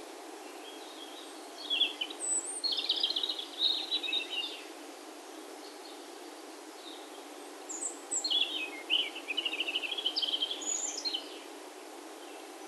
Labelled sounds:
European Robin (Erithacus rubecula)
- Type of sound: song